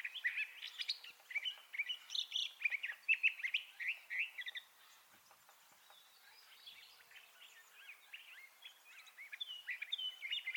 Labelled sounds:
Curve-billed Thrasher (Toxostoma curvirostre)
- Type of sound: song